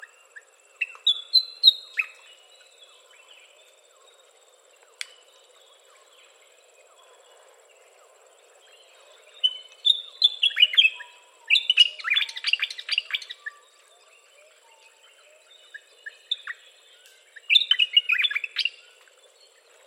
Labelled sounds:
Willie Wagtail (Rhipidura leucophrys)
- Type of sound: song
- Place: Sorong Manoi (near Sorong), Kota Sorong, Papua Barat, Indonesia
- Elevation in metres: 0
- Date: 2017-09-10 16:30